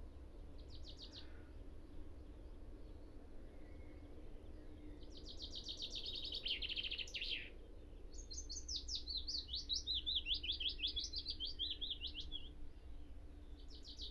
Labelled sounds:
Willow Warbler (Phylloscopus trochilus)
- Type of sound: song